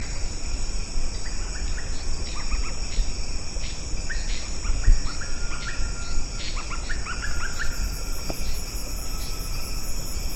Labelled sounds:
Short-tailed Nighthawk (Lurocalis semitorquatus)
- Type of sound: flight call
- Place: Roura, Montagne des Chevaux, French Guiana
- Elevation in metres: 110
- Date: 2018-02-13 19:00